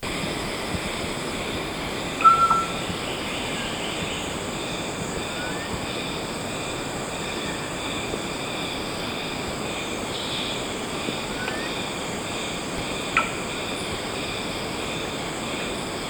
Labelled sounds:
White-necked Myna (Streptocitta albicollis)
- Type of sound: call
- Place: Lore Lindu National Park, Sulawesi, Indonesia
- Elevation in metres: 1900
- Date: 1997-08-11